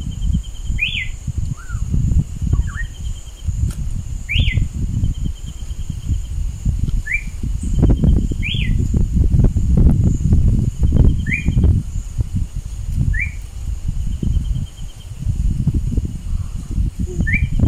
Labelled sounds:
Rosy Thrush-tanager (Rhodinocichla rosea)
- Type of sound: begging call